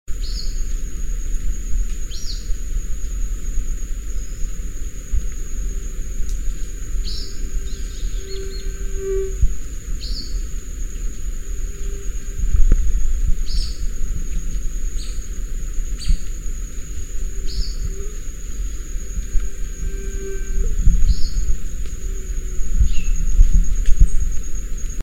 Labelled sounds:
Violaceous Euphonia (Euphonia violacea)
- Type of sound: mimic
- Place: Santa Cruz Cabrália, Bahia, Brazil
- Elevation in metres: 130
- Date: 2011-10-29 06:30
- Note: mimic Myiozetetes similis, Megarynchus pitangua etc. - FNJV 29742 - Casa da Floresta